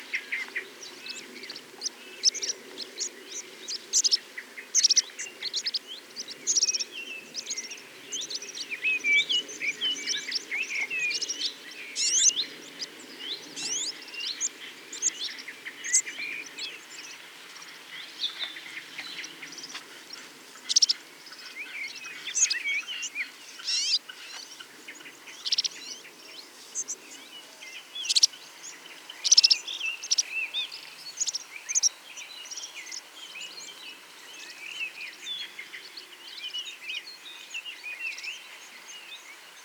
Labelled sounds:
European Serin (Serinus serinus)
- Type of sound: call, flight call
- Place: Rogliano, Haute-Corse, Corse, France
- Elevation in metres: 0
- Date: 2019-04-12 07:00